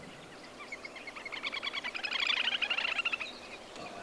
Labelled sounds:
Little Grebe (Tachybaptus ruficollis)
- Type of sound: call
- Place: Ribera d'Ebre (near Flix), Tarragona, Catalonia, Spain
- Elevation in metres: 40
- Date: 2021-02-24 17:30